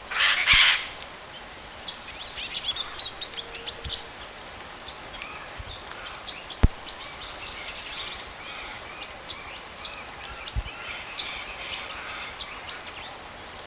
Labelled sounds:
Palm Tanager (Thraupis palmarum)
- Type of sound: song